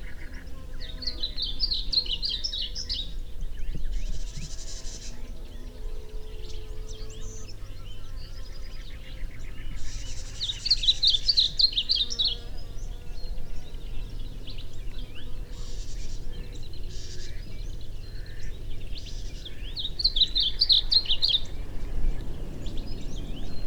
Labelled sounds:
Varied Bunting (Passerina versicolor)
- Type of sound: song